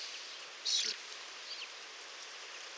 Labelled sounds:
Ring Ouzel (Turdus torquatus)
- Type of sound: flight call
- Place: Carolles, Manche, Normandie, France
- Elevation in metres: 40
- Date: 2021-10-24 09:00